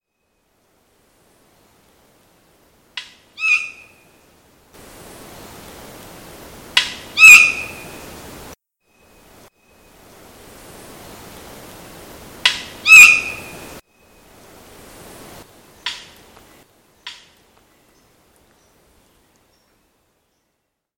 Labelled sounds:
Archbold's Bowerbird (Archboldia papuensis)
- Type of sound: song
- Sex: male
- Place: Near Yabogema, Ibele trail, Papua, Indonesia
- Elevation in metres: 2900
- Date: 2017-10-17 09:00
- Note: Male perched in a tree started calling after playback of Hooded Cuckooshrike